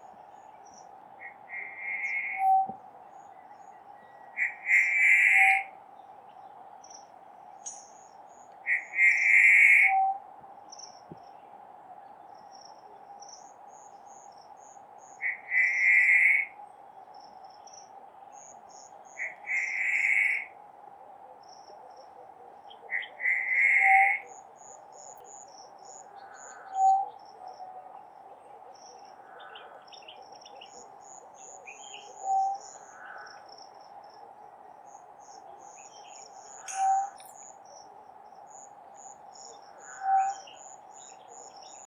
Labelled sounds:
Turati's Boubou (Laniarius turatii)